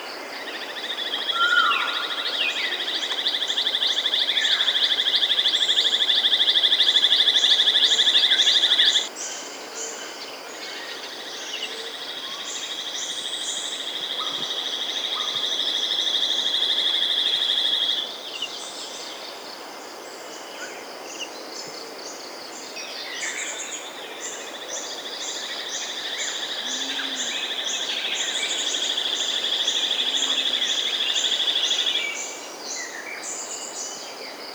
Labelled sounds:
Blue Paradise Flycatcher (Terpsiphone cyanescens)
- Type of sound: song
- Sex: male
- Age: adult
- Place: Puerto Princesa Subterranean NP, Sabang, Palawan, Philippines
- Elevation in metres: 20
- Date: 1985-04-06 06:20
- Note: High up in tree at edge of primary forest above the beach